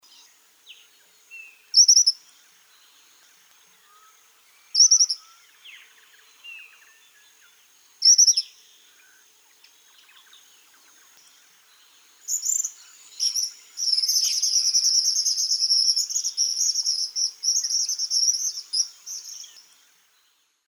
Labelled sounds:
Tropical Kingbird (Tyrannus melancholicus)
- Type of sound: Song and duet
- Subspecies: melancholicus
- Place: Passo do Lontra, Pantanal de Miranda, MS, Brazil
- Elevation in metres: 90
- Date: 2000-01-17 06:57